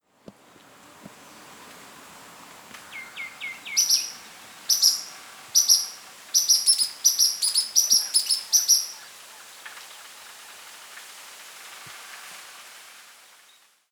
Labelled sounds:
Spotted Tody-Flycatcher (Todirostrum maculatum)
- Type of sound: song
- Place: Kourou, Guatemala, French Guiana
- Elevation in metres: 10
- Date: 2020-02-21 18:00